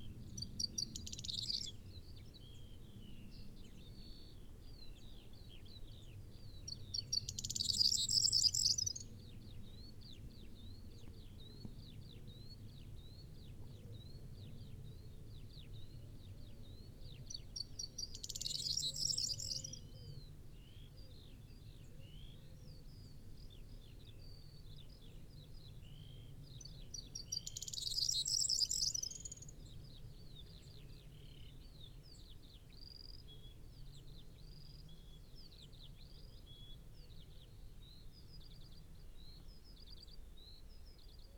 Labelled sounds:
Corn Bunting (Emberiza calandra)
- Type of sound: song